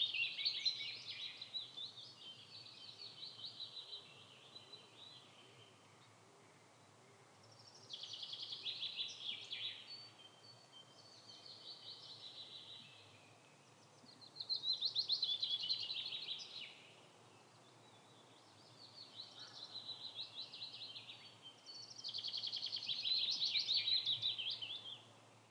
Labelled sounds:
Willow Warbler (Phylloscopus trochilus)
- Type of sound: song